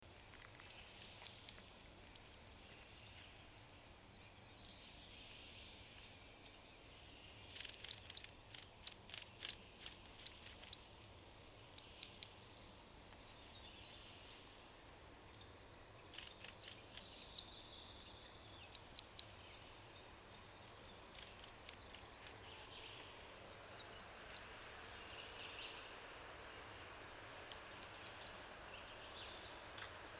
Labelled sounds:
Cuban Pewee (Contopus caribaeus)
- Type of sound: song
- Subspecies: bahamensis
- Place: The Y, South Abaco, Bahamas
- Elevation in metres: 10
- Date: 2016-05-19 08:00
- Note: song from the same bird as in XC331779, in response to playback